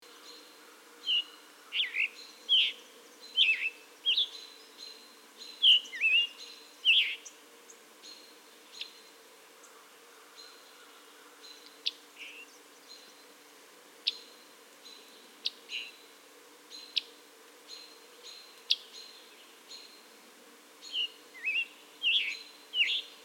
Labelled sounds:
Scarlet Tanager (Piranga olivacea)
- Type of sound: call, song
- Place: Forestville/Mystery Cave State Park, Fillmore County, Minnesota, United States
- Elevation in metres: 380
- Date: 2015-05-09 06:30
- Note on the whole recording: Singing and calling while foraging with a mixed-species warbler flock in maple canopy. Along the Maple Ridge Trail. Incessant American Robin. One short section of throat-clearing replaced by silence